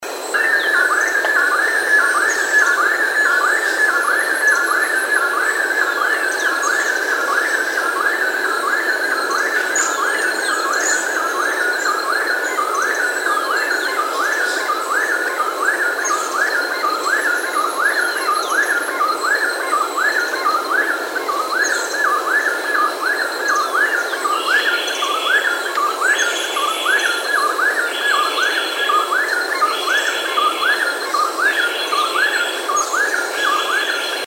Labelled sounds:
Rufous-breasted Wood Quail (Odontophorus speciosus)
- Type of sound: song
- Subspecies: soderstromii
- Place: Loreto Road, Napo, Ecuador
- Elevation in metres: 1300
- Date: 2001-12-21 06:15
- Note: Probably several birds